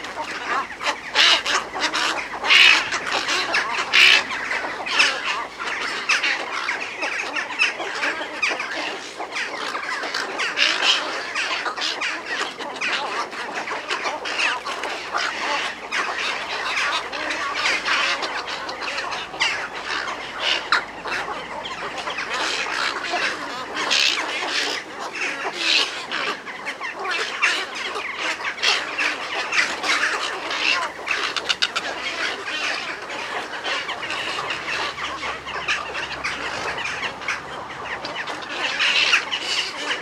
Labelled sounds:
Western Cattle Egret (Bubulcus ibis)